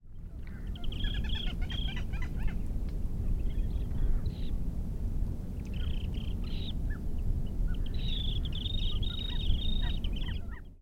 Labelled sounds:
Lesser Sand Plover (Charadrius mongolus)
- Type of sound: call
- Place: Bhalghelam Island, United Arab Emirates
- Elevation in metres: 0
- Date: 2021-04-03 10:00
- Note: Tittering trills from birds feeding on mud flat as tide falls. Also Crab Plover (lower, bickering calls in first 0-3 seconds) and Dunlin (0:04 and 0:07)